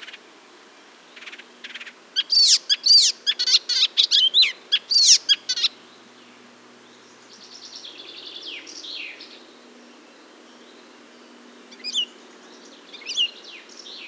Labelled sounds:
Icterine Warbler (Hippolais icterina)
- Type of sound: song